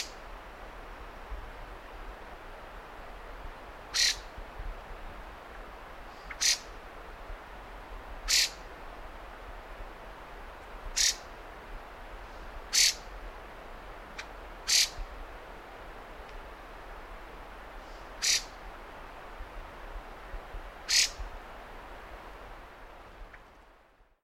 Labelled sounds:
Austral Thrush (Turdus falcklandii)
- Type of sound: call